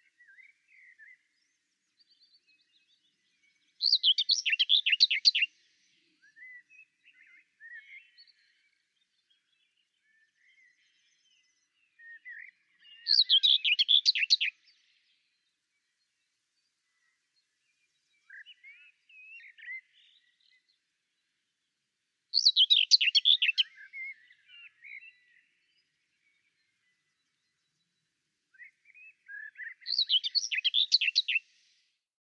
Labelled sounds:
Common Whitethroat (Curruca communis)